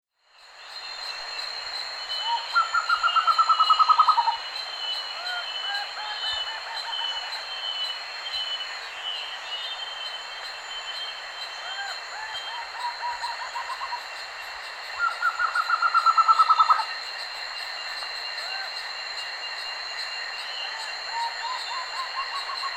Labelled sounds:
White-tailed Trogon (Trogon chionurus)
- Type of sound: agitated song
- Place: RNA El Paujil, Santander, Colombia
- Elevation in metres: 310
- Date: 2011-02-02 09:30